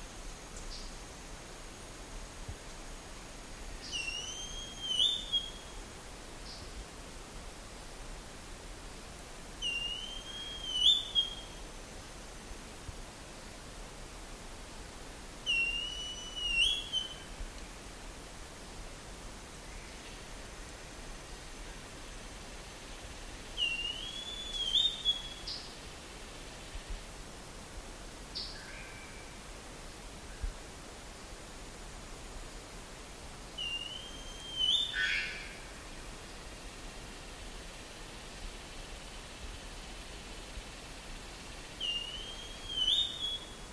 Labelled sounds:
Northern Schiffornis (Schiffornis veraepacis)
- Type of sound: song